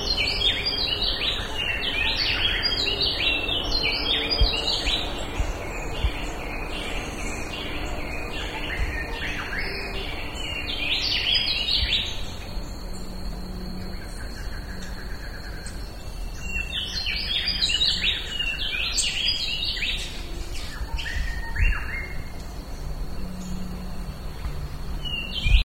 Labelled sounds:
Whiskered Wren (Pheugopedius mystacalis)
- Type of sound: song